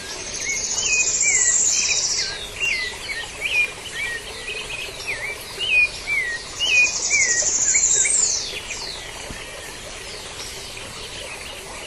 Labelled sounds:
Rufous-bellied Thrush (Turdus rufiventris)
- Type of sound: song